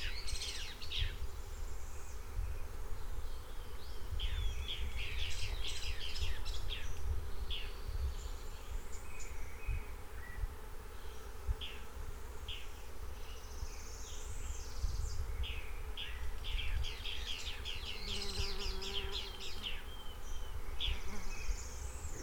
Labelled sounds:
Three-striped Flycatcher (Conopias trivirgatus)
- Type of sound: song